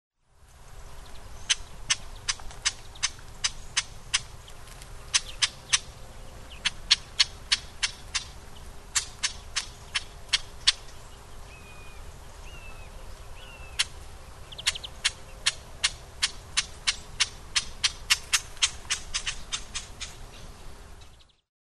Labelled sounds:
Red-backed Shrike (Lanius collurio)
- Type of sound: alarm call
- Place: Bernkastel-Wittlich (near Bernkastel-Kues), Rheinland-Pfalz, Germany
- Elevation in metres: 260
- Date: 2018-07-28 09:30